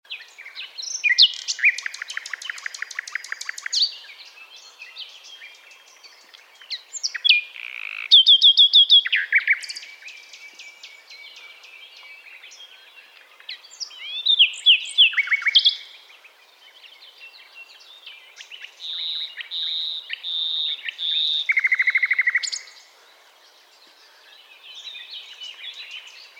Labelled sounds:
Common Nightingale (Luscinia megarhynchos)
- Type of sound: song
- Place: Can Estruc, Esparreguera, Catalunya, Spain
- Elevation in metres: 200
- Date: 2011-04-17 08:00